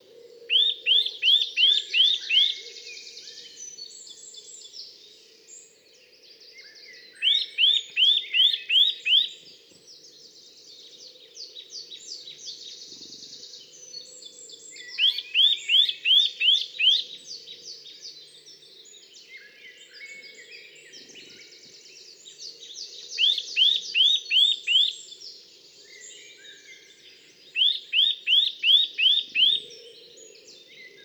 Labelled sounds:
Eurasian Nuthatch (Sitta europaea)
- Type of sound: song
- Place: Broxa Forest, North Yorkshire, England, United Kingdom
- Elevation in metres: 160
- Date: 2022-05-02 06:00
- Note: song type 'wee wee wee'